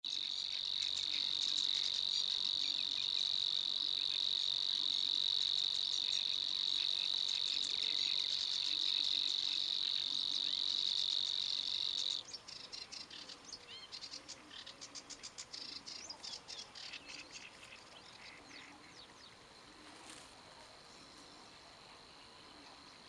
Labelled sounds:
Savi's Warbler (Locustella luscinioides)
- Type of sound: song
- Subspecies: luscinioides
- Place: Toky, Pidvolochys'kyi district, Ternopil's'ka oblast, Ukraine
- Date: 2021-05-09 19:49